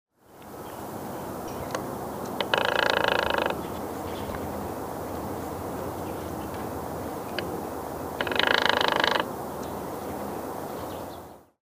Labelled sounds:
Hairy Woodpecker (Leuconotopicus villosus)
- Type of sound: drumming
- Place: Canyon Estates Trailhead and Crest Trail (near Cedar Crest), Bernalillo County, New Mexico, United States
- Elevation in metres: 2000
- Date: 2017-02-14 10:01
- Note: drumming on telephone pole